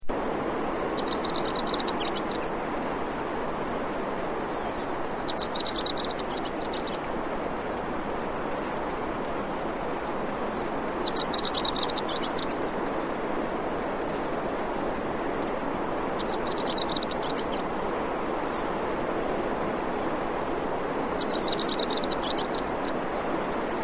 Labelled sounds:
Black-throated Flowerpiercer (Diglossa brunneiventris)
- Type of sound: song
- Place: Obrajes, 40 minutes downstream from Pelechuco, La Paz, Bolivia
- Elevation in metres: 3300
- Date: 1994-01-12 14:00